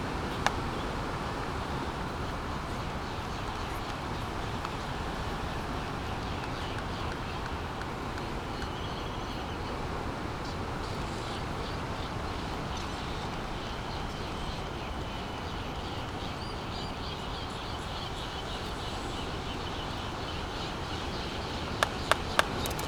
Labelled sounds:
Laysan Albatross (Phoebastria immutabilis)
- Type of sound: display